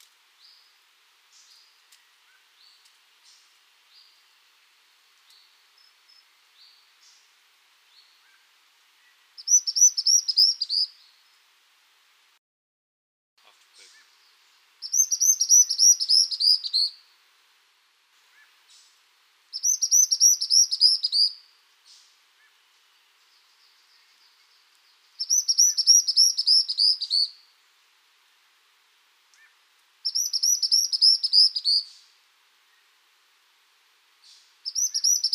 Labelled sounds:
Squamate Antbird (Myrmoderus squamosus)
- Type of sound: song